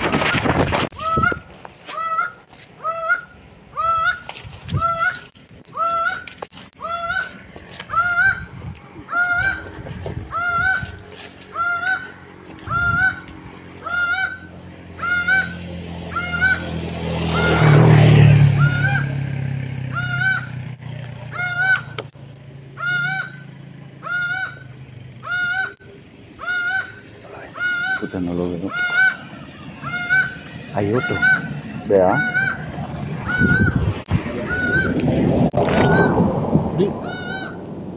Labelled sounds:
Laughing Falcon (Herpetotheres cachinnans)
- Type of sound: song